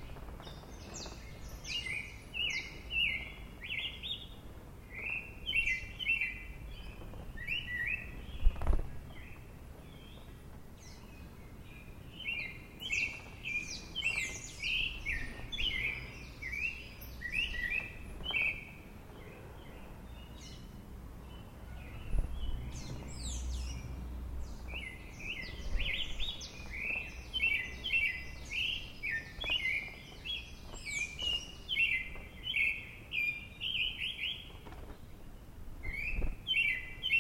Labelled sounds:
Black-billed Thrush (Turdus ignobilis)
- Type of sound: dawn song